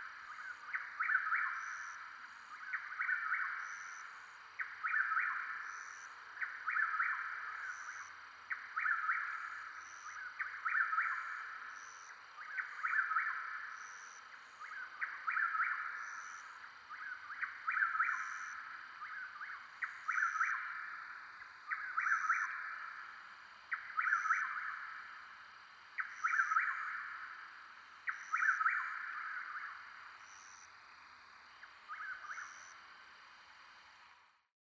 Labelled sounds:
Chuck-will's-widow (Antrostomus carolinensis)
- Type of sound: song